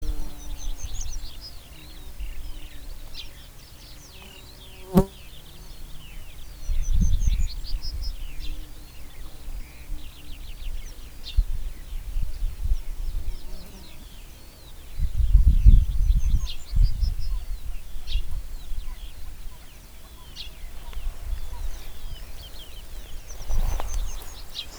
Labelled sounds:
Yellowhammer (Emberiza citrinella)
- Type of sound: call, song
- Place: Abzelilovskiy rayon, Respublika Bashkortostan, Russian Federation
- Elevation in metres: 400
- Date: 2016-05-06 07:30